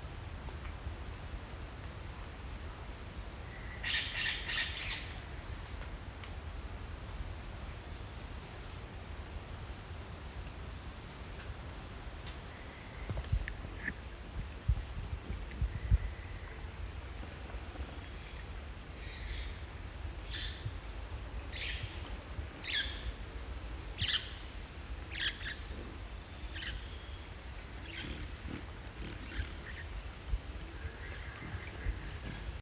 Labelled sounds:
Red-billed Parrot (Pionus sordidus)
- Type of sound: flight call